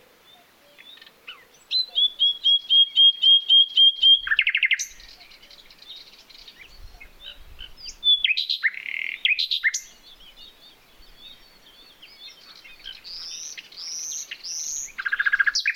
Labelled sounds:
Common Nightingale (Luscinia megarhynchos)
- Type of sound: song